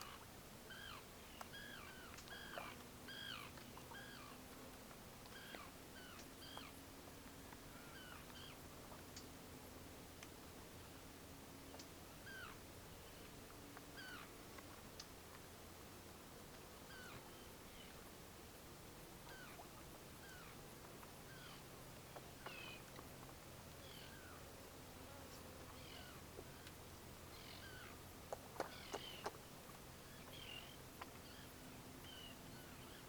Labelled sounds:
Common Tern (Sterna hirundo)